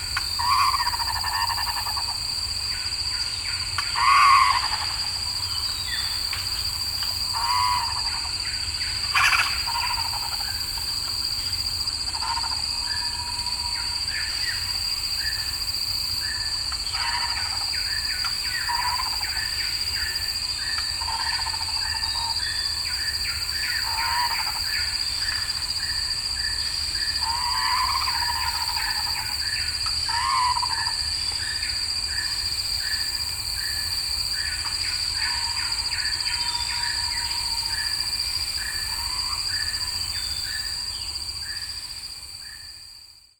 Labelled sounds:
Mountain Peacock-Pheasant (Polyplectron inopinatum)
- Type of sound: call